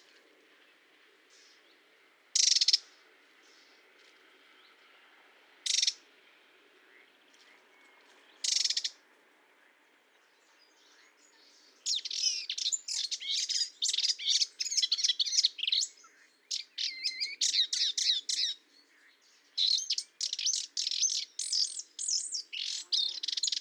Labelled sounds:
Moltoni's Warbler (Curruca subalpina)